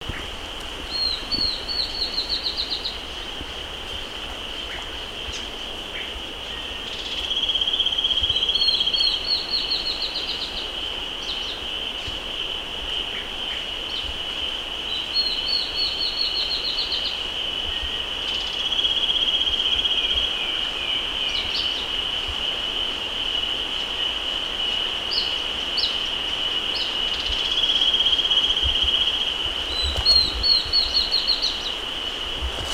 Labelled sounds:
Dot-winged Antwren (Microrhopias quixensis)
- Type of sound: song
- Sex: male
- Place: Sistemas de Trilhas do PPBio, Parque Nacional do Viruá, Caracaraí, Roraima, Brazil
- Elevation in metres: 80
- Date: 2018-01-28 06:30